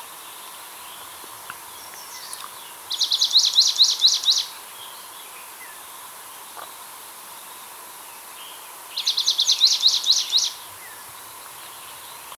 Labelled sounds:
Dark-eyed Junco (Junco hyemalis)
- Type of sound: song